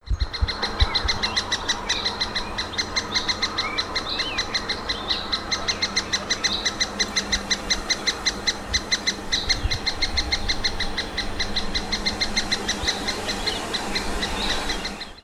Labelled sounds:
Lesser Spotted Woodpecker (Dryobates minor)
- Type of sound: alarm call
- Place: Varberg, Hallands län, Sweden
- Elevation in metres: 110
- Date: 2017-06-05 13:30